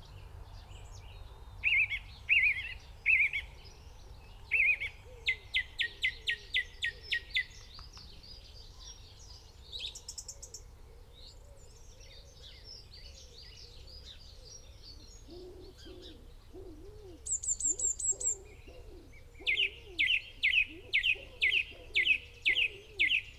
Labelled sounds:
Song Thrush (Turdus philomelos)
- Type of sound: song